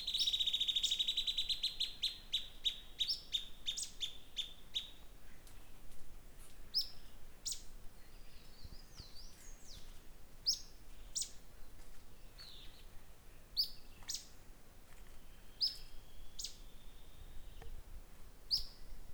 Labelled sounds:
Lesser Woodcreeper (Xiphorhynchus fuscus)